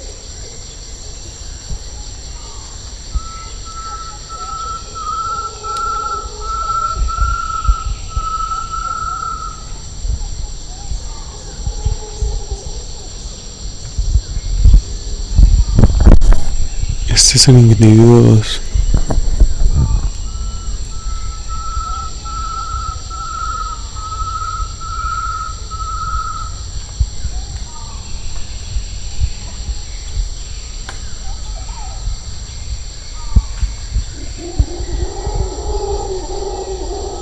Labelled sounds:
Great Tinamou (Tinamus major)
- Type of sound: song